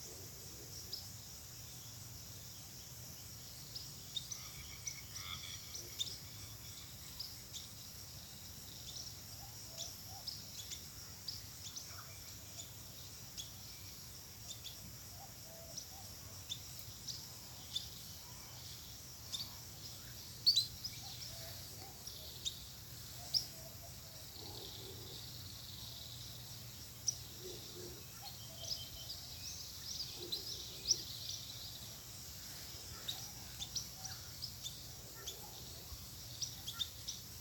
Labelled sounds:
Crimson Finch (Neochmia phaeton)